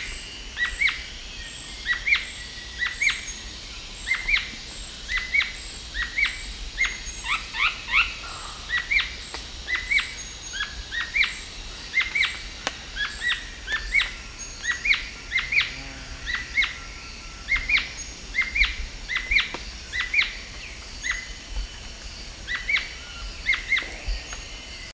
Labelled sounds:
Cinereous Antshrike (Thamnomanes caesius)
- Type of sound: call